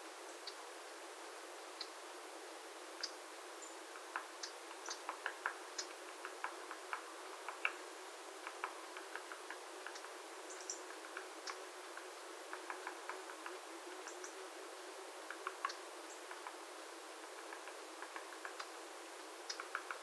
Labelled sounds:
Great Spotted Woodpecker (Dendrocopos major)